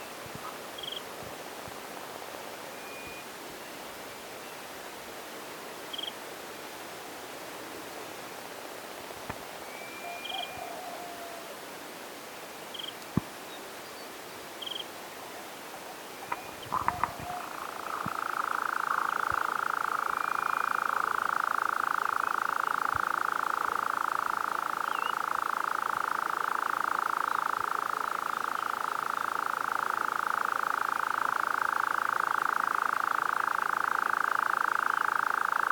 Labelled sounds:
Rufous-cheeked Nightjar (Caprimulgus rufigena)
- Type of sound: song